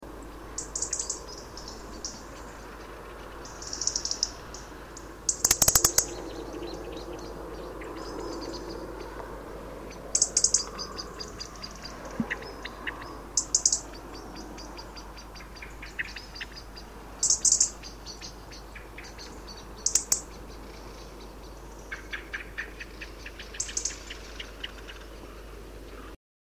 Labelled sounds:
Eurasian Wren (Troglodytes troglodytes)
- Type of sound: call
- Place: Brénod, Ain, Auvergne-Rhône-Alpes, France
- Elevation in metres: 950
- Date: 2018-10-13 07:30